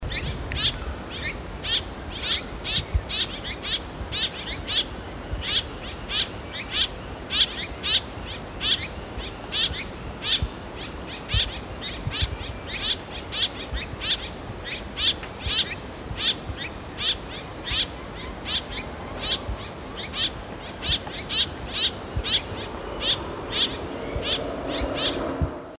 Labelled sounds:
Great Woodswallow (Artamus maximus)
- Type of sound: call
- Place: 7 corners, near Tari Gap, Southern Highlands, Papua New Guinea
- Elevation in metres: 2680
- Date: 2006-12-26 18:35
- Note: Ref.: NK (A 351-357)